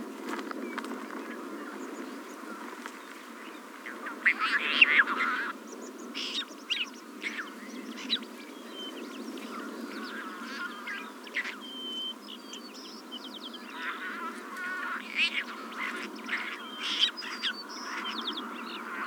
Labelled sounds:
Tricolored Blackbird (Agelaius tricolor)